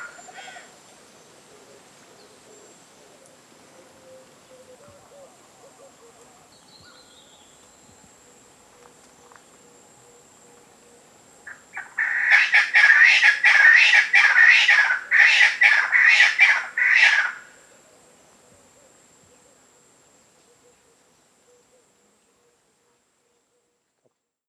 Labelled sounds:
Ahanta Spurfowl (Pternistis ahantensis)
- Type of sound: call